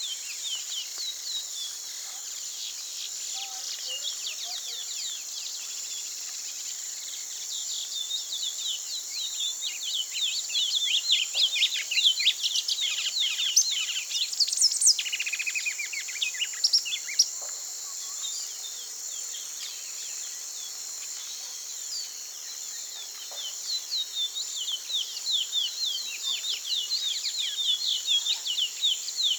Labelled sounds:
Caqueta Seedeater (Sporophila murallae)